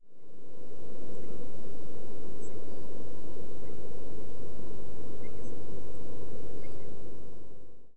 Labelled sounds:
Spotted Flycatcher (Muscicapa striata)
- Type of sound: nocturnal flight call
- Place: Landsort, Nynäshamn Municipality, Stockholms län, Sweden
- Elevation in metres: 10
- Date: 2022-04-28 01:30
- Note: First of the spring